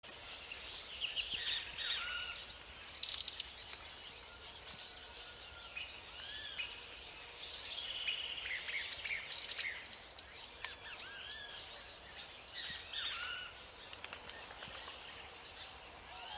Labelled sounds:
White-crested Tyrannulet (Serpophaga subcristata)
- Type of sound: call
- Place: Vargem Grande - Teresópolis - RJ, Brazil
- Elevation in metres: 900
- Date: 2009-09-14 06:45